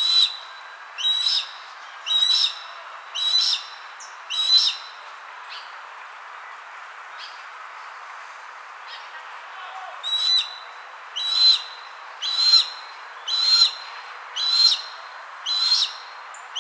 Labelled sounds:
Harris's Hawk (Parabuteo unicinctus)
- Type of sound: call